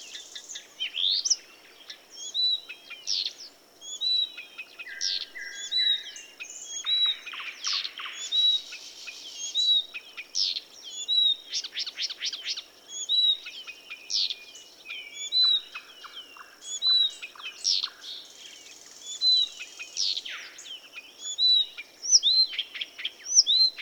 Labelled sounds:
Blyth's Reed Warbler (Acrocephalus dumetorum)